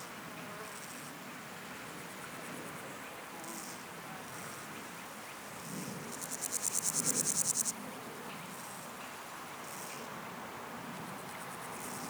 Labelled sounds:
Meadow Grasshopper (Pseudochorthippus parallelus)
- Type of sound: calling song